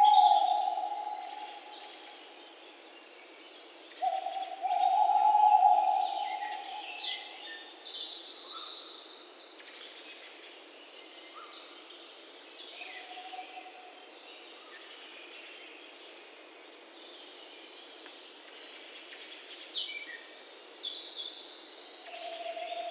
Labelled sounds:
Tawny Owl (Strix aluco)